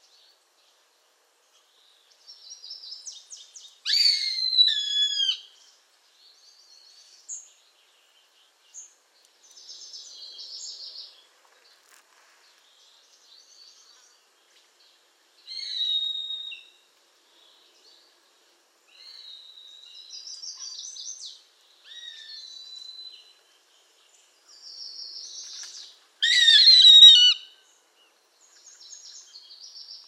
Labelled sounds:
Grey Hawk (Buteo plagiatus)
- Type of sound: call